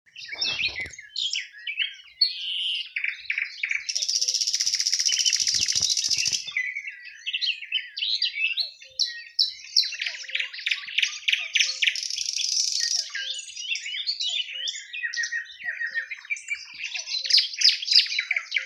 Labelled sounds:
Thrush Nightingale (Luscinia luscinia)
- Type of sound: song
- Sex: male
- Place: Gmina Goleniów (near Nadrzecze), Goleniów County, West Pomeranian Voivodeship, Poland
- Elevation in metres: 0
- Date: 2020-06-14 14:30